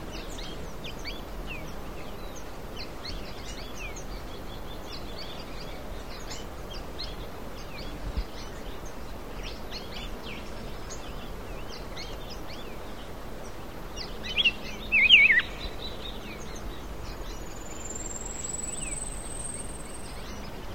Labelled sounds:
Brown-capped Whitestart (Myioborus brunniceps)
- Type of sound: Song